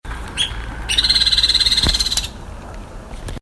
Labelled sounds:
Striped Woodpecker (Veniliornis lignarius)
- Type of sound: call
- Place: Chonchi (near Cucao), Chiloe, X Región, Chile
- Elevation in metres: 10
- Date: 2016-12-31 10:30